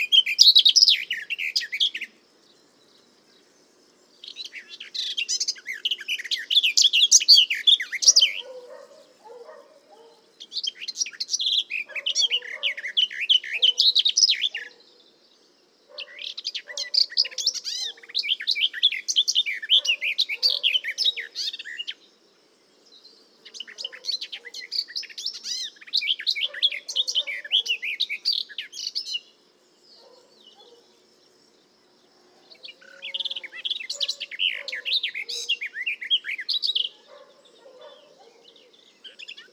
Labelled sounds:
Garden Warbler (Sylvia borin)
- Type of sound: song